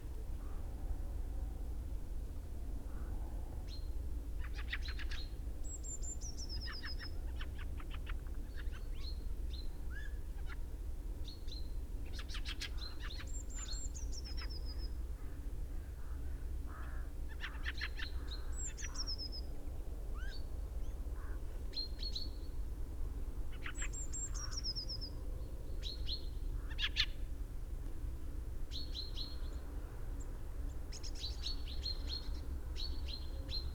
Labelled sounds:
Fieldfare (Turdus pilaris)
- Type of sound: call, flight call
- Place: Ryedale District (near Helperthorpe), North Yorkshire, England, United Kingdom
- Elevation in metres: 80
- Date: 2018-02-05 07:40